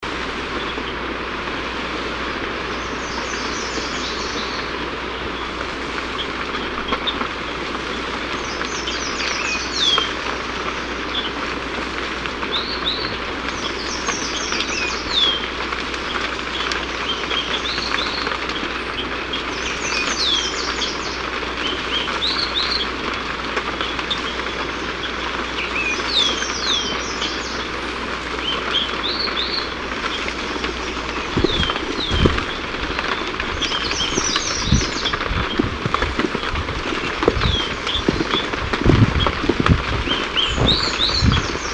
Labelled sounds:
Orange-bellied Euphonia (Euphonia xanthogaster)
- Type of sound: dawn song
- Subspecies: quitensis
- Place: Pichincha: turnoff to Mindo, Ecuador
- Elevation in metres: 1700
- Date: 1992-01-15